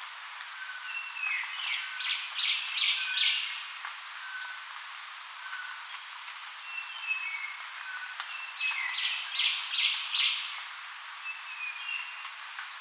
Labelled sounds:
Evergreen Forest Warbler (Bradypterus lopezi)
- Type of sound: song